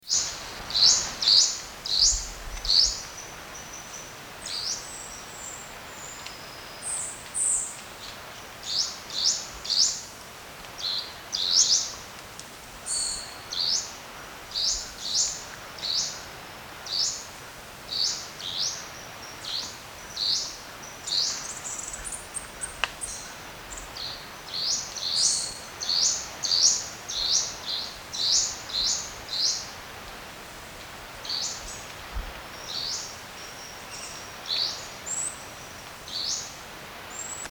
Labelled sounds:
Choco Warbler (Myiothlypis chlorophrys)
- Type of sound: call
- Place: Narino; El Pangan Nature Reserve, near Junin, Colombia
- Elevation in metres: 1200
- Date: 2008-02-22
- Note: Previously published on AVoCet as AV10391. Certainty: 100%. ID determined by: not specifically indicated; recordist normally sees birds recorded and indicates if any question; matches XC 17518. GPS: wikimapia